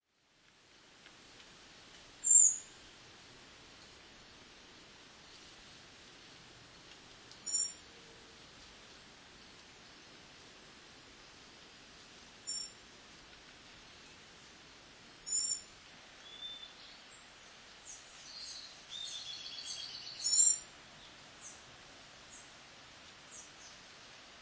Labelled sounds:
Black-backed Tanager (Stilpnia peruviana)
- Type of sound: call, song
- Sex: male
- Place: Praia da Fazenda, Ubatuba, São Paulo, Brazil
- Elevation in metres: 10
- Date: 2017-07-09 10:42
- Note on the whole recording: Ave (macho) forrageando nas copas das arvoretas , na restinga arbórea à beira mar e próximo do manguezal da Praia da Fazenda , em Ubatuba/SP. Ave com migração sazonal , aparecendo no município apenas durante o inverno , e indo embora já no inicio da primavera . Individuo solitário vocalizava pela manhã , até que eu reconheci a voz e adentrei na restinga à fim de registrá-lo . Usei o playback para atraí-lo e logo ele apareceu vocalizando bem . A vocalização principal consiste no canto da espécie , e as ultimas notas são os chamados . Consegui uma boa gravação desta ave que , apesar de ser muito bela , possui uma voz fraca . O dia estava com o céu azul intenso , bem ensolarado e com temperatura perto dos 16°C